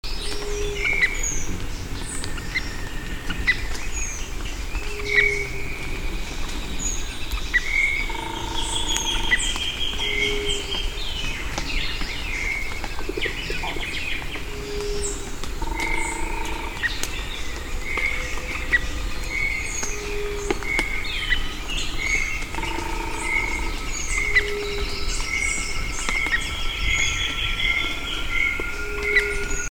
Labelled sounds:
Shear-tailed Grey Tyrant (Muscipipra vetula)
- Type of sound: song
- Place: Teresópolis, RJ. Canoas, Brazil
- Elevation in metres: 950
- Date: 2002-09-11 06:31
- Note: montane secondary growth - natural song of single bird on top of tree c.100 m away